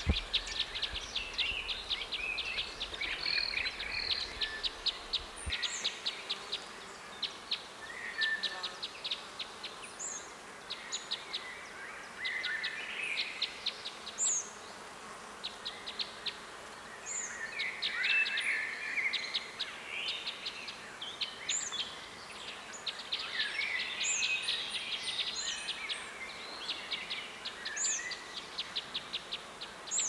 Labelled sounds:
Red Crossbill (Loxia curvirostra)
- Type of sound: call